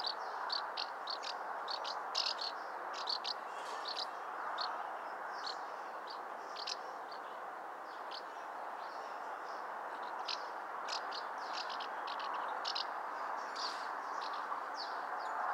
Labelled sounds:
Common House Martin (Delichon urbicum)
- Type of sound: flight call